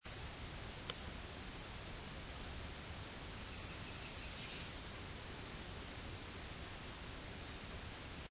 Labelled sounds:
Common Blackbird (Turdus merula)
- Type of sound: nocturnal flight call
- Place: Blebocraigs, Fife, Scotland, United Kingdom
- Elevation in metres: 141
- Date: 2022-03-10 23:57
- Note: I believe that this is a Blackbird, but I'm not sure